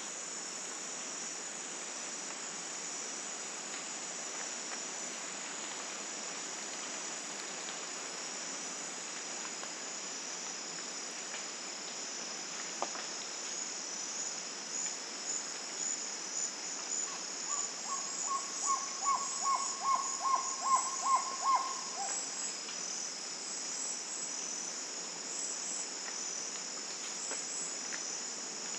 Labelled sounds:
Black-tailed Trogon (Trogon melanurus)
- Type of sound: song